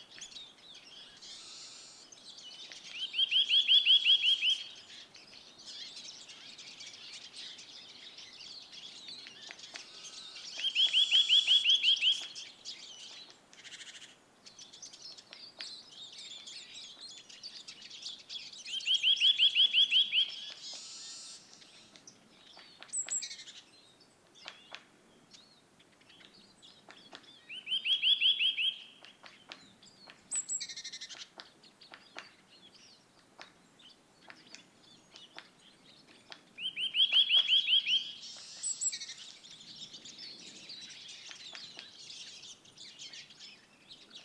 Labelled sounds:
Eurasian Nuthatch (Sitta europaea)
- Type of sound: song